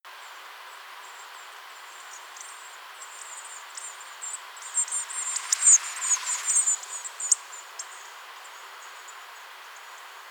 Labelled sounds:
Hawfinch (Coccothraustes coccothraustes)
- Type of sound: flight call
- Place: Baikal Ringing Station, Tankhoy, Irkutsk, Russian Federation
- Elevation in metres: 440
- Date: 2018-05-16 05:51